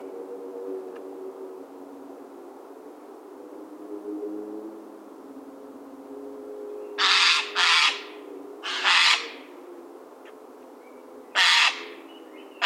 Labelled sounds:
Eurasian Jay (Garrulus glandarius)
- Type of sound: call
- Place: Augsburg, Hugenotten Weg -7brusta.nihol, Germany
- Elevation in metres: 500
- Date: 2016-07-16 13:30
- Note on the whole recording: "Rätschen" - in mixed forest -- sound was trapped -{habi IV}